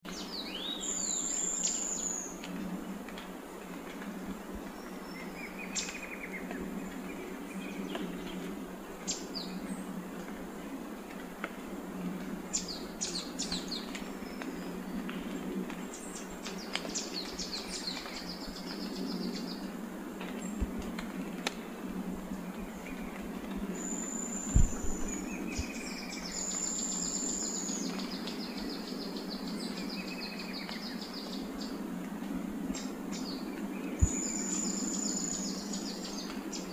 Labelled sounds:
Ochre-collared Piculet (Picumnus temminckii)
- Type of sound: song
- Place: Juquitiba, São Paulo, Brazil
- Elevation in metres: 700
- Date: 2011-04-06 06:30